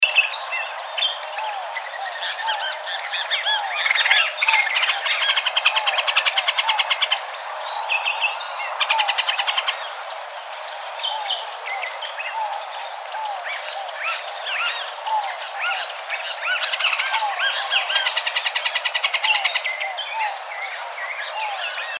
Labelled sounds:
Hoffmann's Woodpecker (Melanerpes hoffmannii)
- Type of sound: song
- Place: Choluteca, Choluteca, Departamento de Choluteca, Honduras
- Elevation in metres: 60
- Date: 2020-01-17 07:00
- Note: Grabado con Olympus LS-P4 utilizando el maximo de zoom, se utilizo un windshield y se normalizo a -3dB en Adobe audition